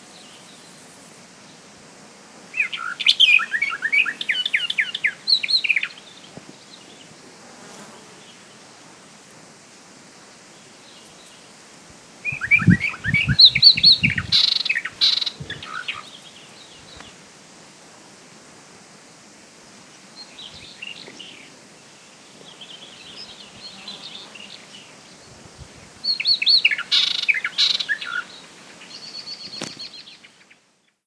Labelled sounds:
Eastern Orphean Warbler (Curruca crassirostris)
- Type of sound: song